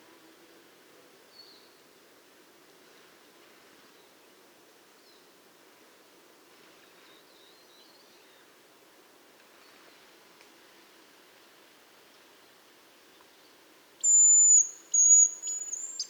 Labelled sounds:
Hazel Grouse (Tetrastes bonasia)